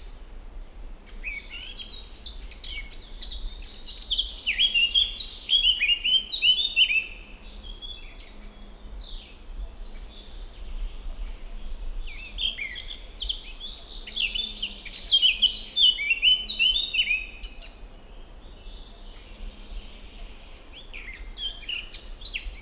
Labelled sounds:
Eurasian Blackcap (Sylvia atricapilla)
- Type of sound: song